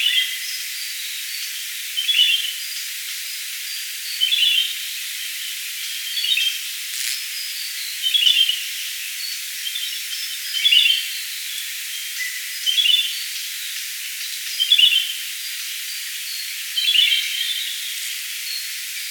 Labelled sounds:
Dapple-throat (Arcanator orostruthus)
- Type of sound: song